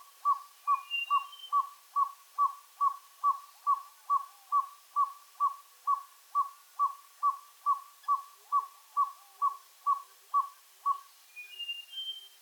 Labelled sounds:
Black-tailed Trogon (Trogon melanurus)
- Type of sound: song